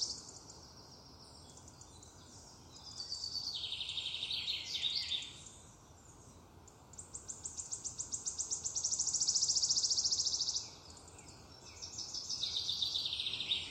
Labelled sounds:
Wood Warbler (Phylloscopus sibilatrix)
- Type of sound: song